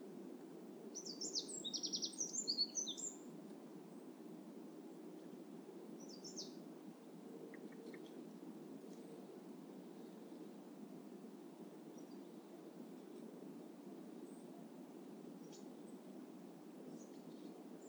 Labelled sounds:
Eurasian Wren (Troglodytes troglodytes)
- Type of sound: alarm call, call, song
- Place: Bobingen / Schwettinger -in Bayern, Germany
- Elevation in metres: 516
- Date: 2018-11-20